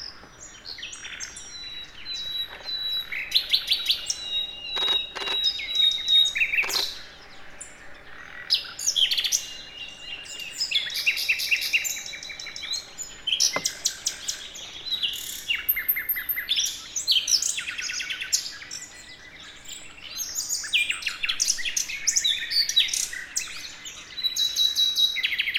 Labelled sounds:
Common Nightingale (Luscinia megarhynchos)
- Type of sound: song